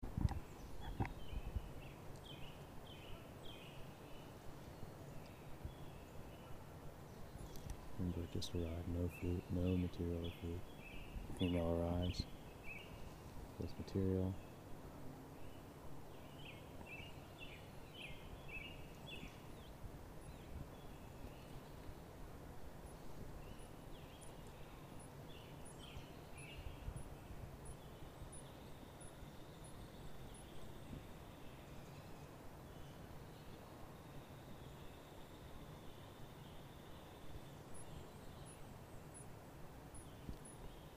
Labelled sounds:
Tufted Titmouse (Baeolophus bicolor)
- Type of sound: call
- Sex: female, male
- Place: Newark, New Castle County, Delaware, United States
- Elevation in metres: 40
- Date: 2013-04-19 13:30
- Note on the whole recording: This recording is described in detail in the following publication: Halley, M. R. 2015. Sexual behavior of Tufted Titmice in the Mid-Atlantic Piedmont and southern New Jersey. Cassinia 74/75:66–70